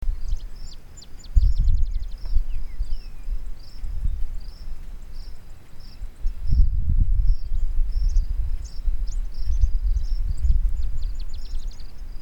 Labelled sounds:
Botteri's Sparrow (Peucaea botterii)
- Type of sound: song
- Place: Hwy 338 MM 13, Hidalgo County, New Mexico, United States
- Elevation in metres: 1400
- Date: 2016-08-05 20:00